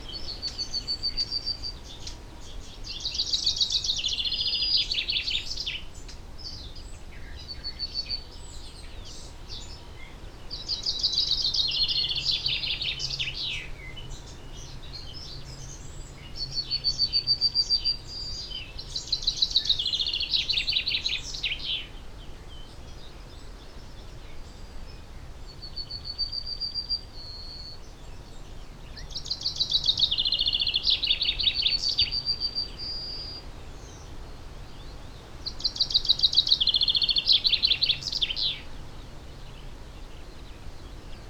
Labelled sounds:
Common Chaffinch (Fringilla coelebs)
- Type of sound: song